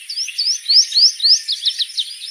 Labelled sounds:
Cinnamon-rumped Seedeater (Sporophila torqueola)
- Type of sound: song
- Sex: male
- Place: El Fuerte, El Fuerte, Sinaloa, Mexico
- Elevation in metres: 80
- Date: 2019-09-22 09:00